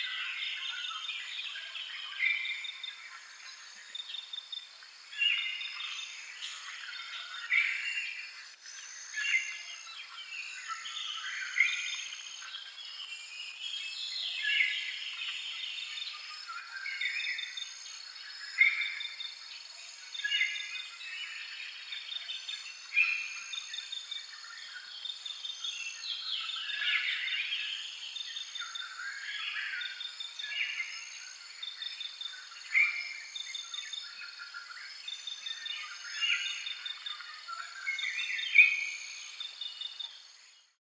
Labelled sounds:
Little Greenbul (Eurillas virens)